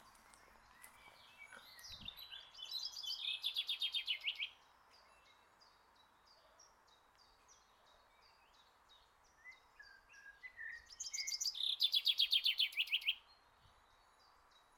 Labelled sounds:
Common Chaffinch (Fringilla coelebs)
- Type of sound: song
- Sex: male
- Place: Szczyrk, Powiat bielski, Śląskie, Poland
- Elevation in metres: 480
- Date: 2021-06-06 11:00
- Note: Tascam DR-05X